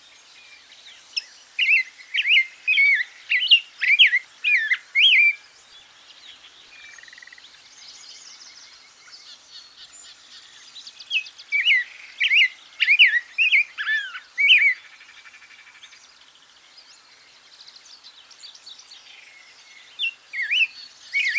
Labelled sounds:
Rose-breasted Grosbeak (Pheucticus ludovicianus)